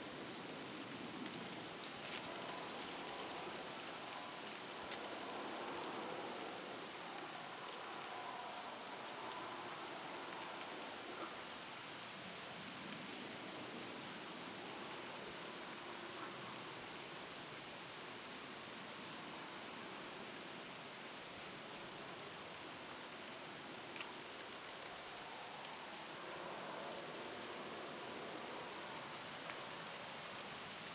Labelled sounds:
Common Firecrest (Regulus ignicapilla)
- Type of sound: alarm call?